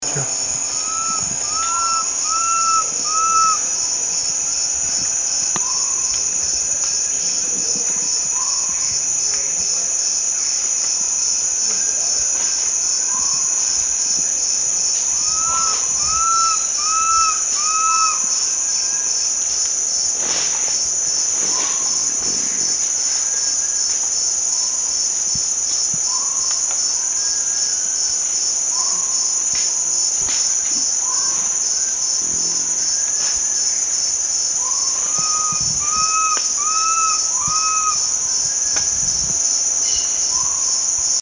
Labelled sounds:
Fasciated Antshrike (Cymbilaimus lineatus)
- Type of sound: song
- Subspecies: intermedius
- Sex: male
- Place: Rio Chandless - Parque Estadual Chandless, Manoel Urbano - Acre, Brazil
- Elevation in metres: 180
- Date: 2019-05-07 06:30